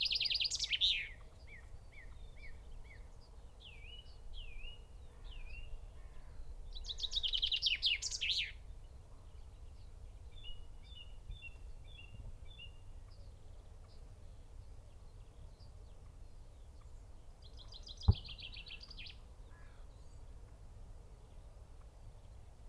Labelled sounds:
Common Chaffinch (Fringilla coelebs)
- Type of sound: song